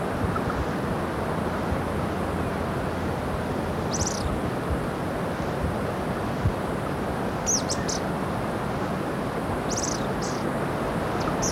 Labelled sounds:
Agile Tit-Tyrant (Uromyias agilis)